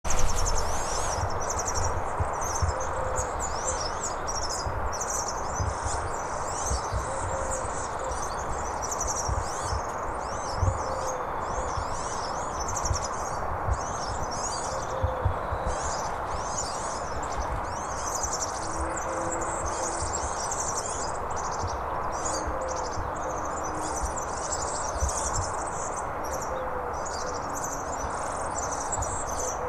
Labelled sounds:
European Serin (Serinus serinus)
- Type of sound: call, song
- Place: paseo de san juan de aznalfarache, sevilla, andalucía, Spain
- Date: 2015-02-13